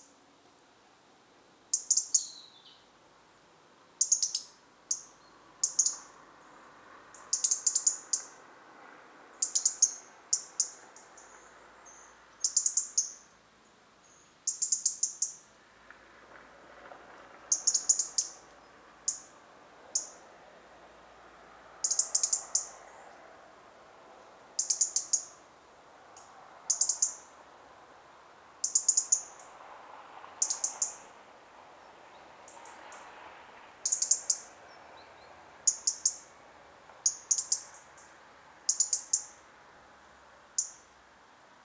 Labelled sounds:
European Robin (Erithacus rubecula)
- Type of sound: call